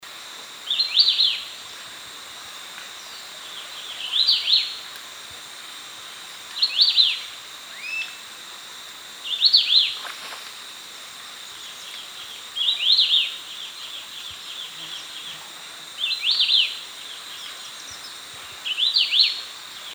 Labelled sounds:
Dusky-capped Greenlet (Pachysylvia hypoxantha)
- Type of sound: song
- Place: Rio Teuini, Serginal Tupy, Pauini, Amazonas, Brazil
- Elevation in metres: 100
- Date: 2013-05-07 14:00